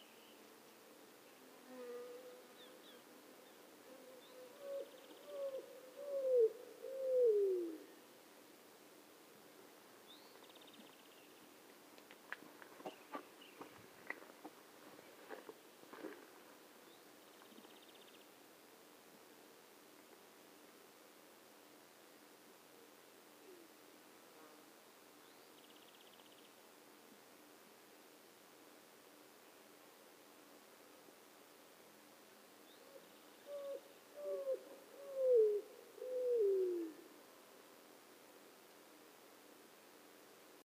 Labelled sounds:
Greater Roadrunner (Geococcyx californianus)
- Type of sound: song